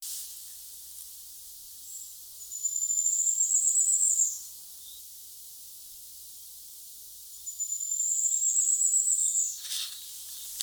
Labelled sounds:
Common Firecrest (Regulus ignicapilla)
- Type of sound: song
- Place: Parco Nazionale dell'Appennino Lucano Val d'Agri - Lagonegrese, Potenza, Basilicata, Italy
- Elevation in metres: 1000
- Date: 2012-06-18 09:00